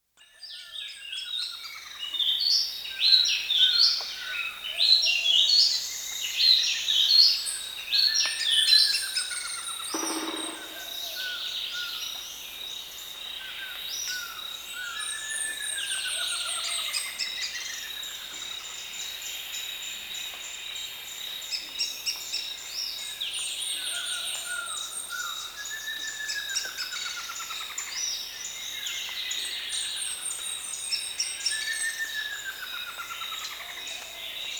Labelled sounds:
Plain Antvireo (Dysithamnus mentalis)
- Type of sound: call, song, dawn chorus
- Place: Parque Regional Barbas-Bremen, Filandia, Quindio. Sector Bremen-La Popa, Colombia
- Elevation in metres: 1850
- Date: 2007-12-02 05:45